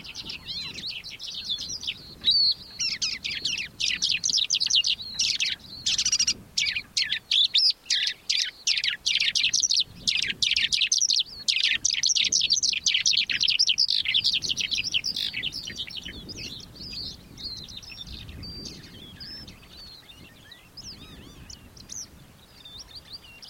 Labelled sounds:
Asian Short-toed Lark (Alaudala cheleensis)
- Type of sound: song